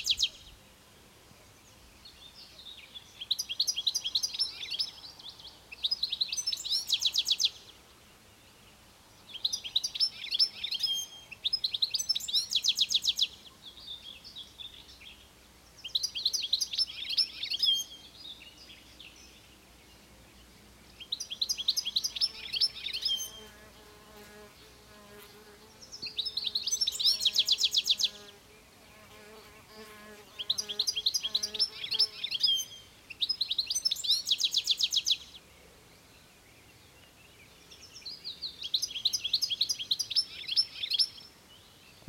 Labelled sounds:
European Goldfinch (Carduelis carduelis)
- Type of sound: song